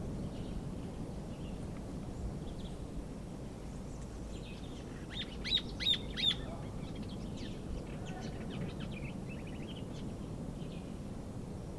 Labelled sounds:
Orange-eyed Thornbird (Phacellodomus erythrophthalmus)
- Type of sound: Song